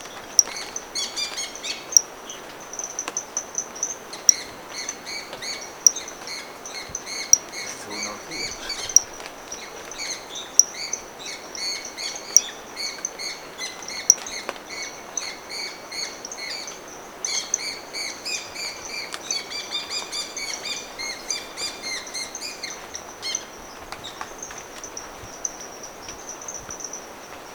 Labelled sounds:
Maroon-tailed Parakeet (Pyrrhura melanura)
- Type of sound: call
- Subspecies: pacifica
- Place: Reserva Natural río Ñambí, Vereda el Barro, Altaquer, Barbacoas, Nariño., Colombia
- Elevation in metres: 1300
- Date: 2014-01-24 09:55
- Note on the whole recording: A male copulating two females in canopy. Distance: 30 m to mic. ID accurancy: 100%. Habitat: Canopy of low montane rain forest. Code: NAMBI _1389. TASCAM DR 100 MKII with Sennheiser ME 66